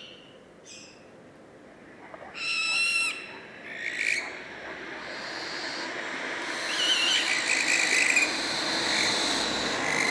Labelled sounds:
Western Barn Owl (Tyto alba)